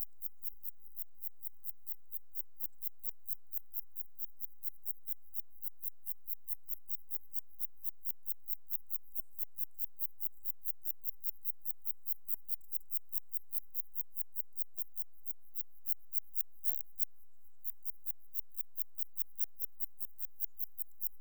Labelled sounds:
Basque Bush-cricket (Zeuneriana abbreviata)
- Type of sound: calling song
- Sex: male
- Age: adult
- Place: (Pyrénées Atlantiques) Buzy, Tourbiere d’ Ourte et Serruse, 8-VIII-2020 – loc 1, France
- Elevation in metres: 368
- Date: 2020-08-08 12:15